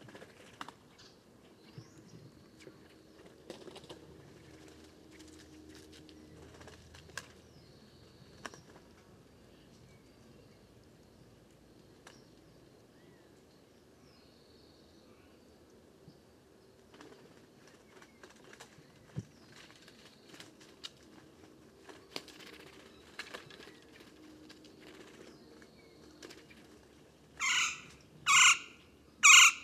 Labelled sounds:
Gila Woodpecker (Melanerpes uropygialis)